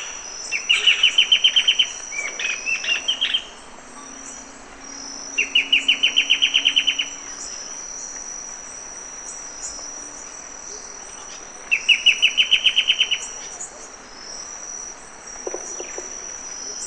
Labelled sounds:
Dusky Antbird (Cercomacroides tyrannina)
- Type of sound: song